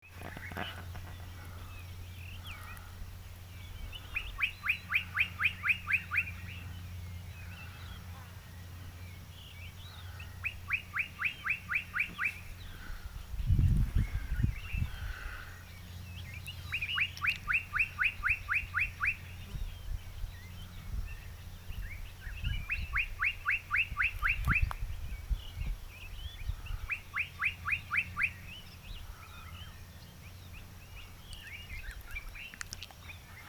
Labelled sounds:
Olive Bushshrike (Chlorophoneus olivaceus)
- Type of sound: song
- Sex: male
- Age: adult
- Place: Hwiti Mountain, Haernertsburg, Limpopo, South Africa
- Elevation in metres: 1800
- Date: 2022-11-17 07:30